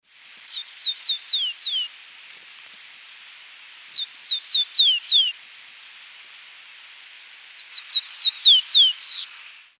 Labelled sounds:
Rufous-collared Sparrow (Zonotrichia capensis)
- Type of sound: song
- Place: Cuesta de Los Terneros, San Rafael, Mendoza, Argentina
- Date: 2004-02-13